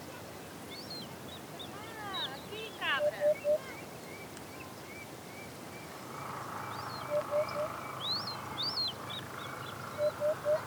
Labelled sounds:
Eurasian Hoopoe (Upupa epops)
- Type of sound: flight call